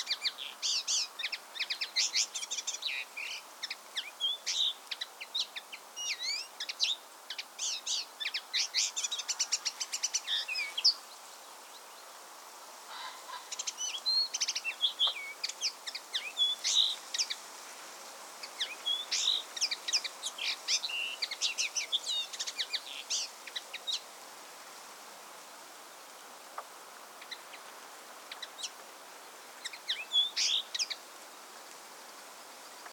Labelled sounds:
Common Linnet (Linaria cannabina)
- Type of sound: song